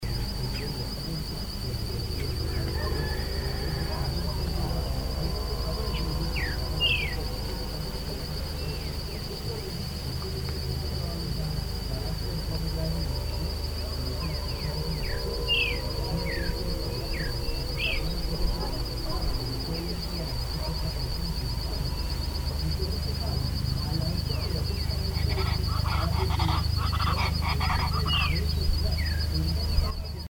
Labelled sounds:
Colombian Chachalaca (Ortalis columbiana)
- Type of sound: song
- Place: Quinchia, Departamento de Risaralda, Colombia
- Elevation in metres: 1650
- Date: 2012-07-21 06:08